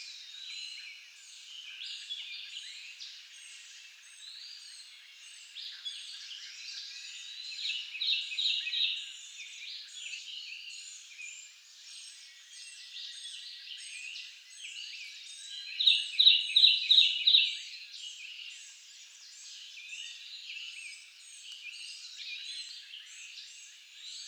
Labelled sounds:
Kentucky Warbler (Geothlypis formosa)
- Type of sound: dawn song